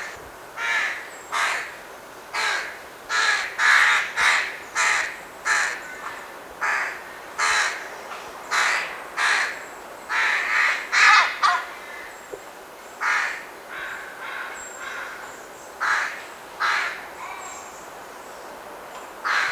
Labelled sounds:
American Crow (Corvus brachyrhynchos)
- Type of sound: begging call